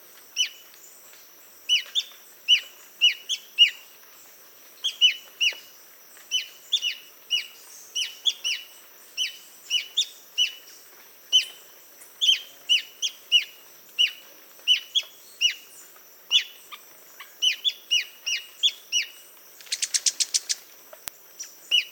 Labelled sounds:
Ferruginous Antbird (Drymophila ferruginea)
- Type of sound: call